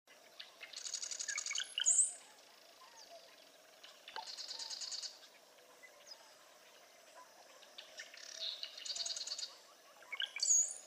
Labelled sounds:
Brown-headed Cowbird (Molothrus ater)
- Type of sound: call, song
- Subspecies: obscurus
- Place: Mittry Lake, Yuma County, Arizona, United States
- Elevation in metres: 25
- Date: 2021-05-14 05:55